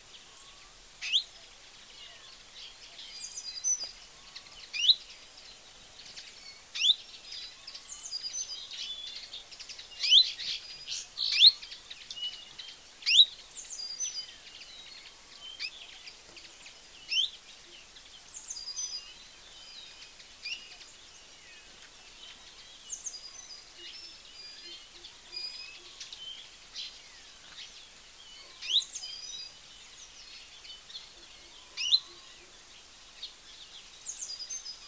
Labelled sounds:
Common Linnet (Linaria cannabina)